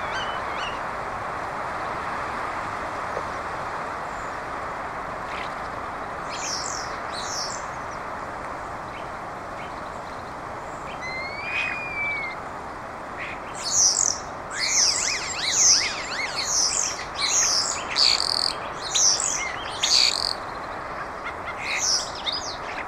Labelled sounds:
Common Starling (Sturnus vulgaris)
- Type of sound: song